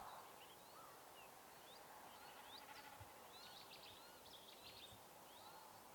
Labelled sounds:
Common Snipe (Gallinago gallinago)
- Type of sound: song
- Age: adult
- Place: Port-le-Grand, Somme, Hauts-de-France, France
- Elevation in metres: 0
- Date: 2020-05-04 11:13